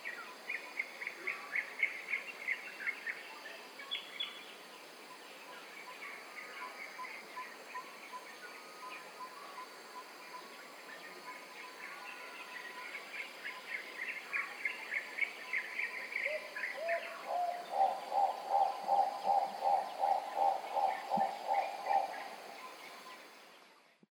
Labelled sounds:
Black-billed Turaco (Tauraco schuettii)
- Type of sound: song